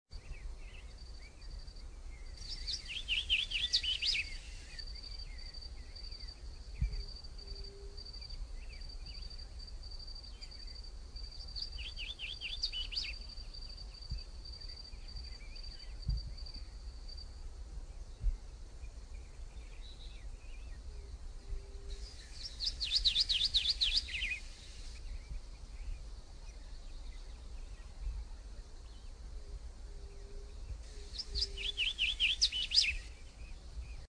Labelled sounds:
Southern Yellowthroat (Geothlypis velata)
- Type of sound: song
- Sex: male
- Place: Santa Barbara, Jujuy, Argentina
- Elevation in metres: 1400
- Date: 2006-11-16 07:30
- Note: Songs of a male warbler. Perched on fence near shrubby vegetation